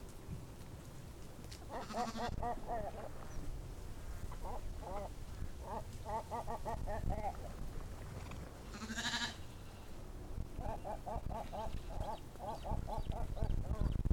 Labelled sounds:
Great Cormorant (Phalacrocorax carbo)
- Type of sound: call
- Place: Arrondissement de Montmorillon (near Saulgé), Vienne, Nouvelle-Aquitaine, France
- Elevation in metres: 130
- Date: 2021-09-09 09:30